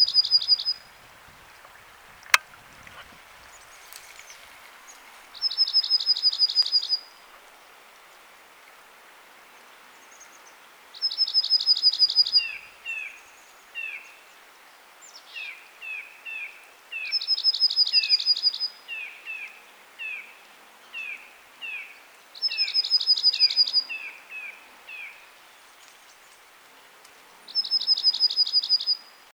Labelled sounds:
Dark-eyed Junco (Junco hyemalis)
- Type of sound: song